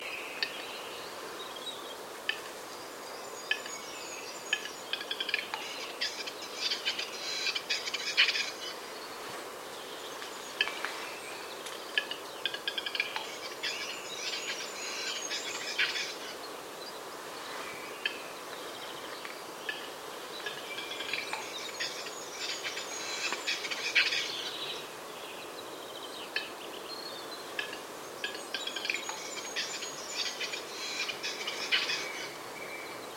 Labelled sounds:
Western Capercaillie (Tetrao urogallus)
- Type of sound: song
- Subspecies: aquitanicus
- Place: Urdos, Pyrénées-Atlantiques, Nouvelle-Aquitaine, France
- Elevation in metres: 750
- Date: 2019-05-30 07:00